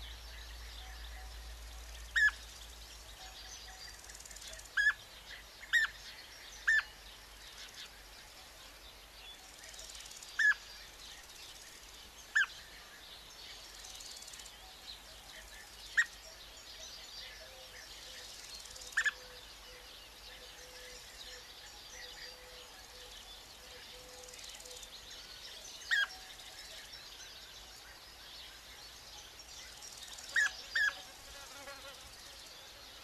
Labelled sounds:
European Bee-eater (Merops apiaster)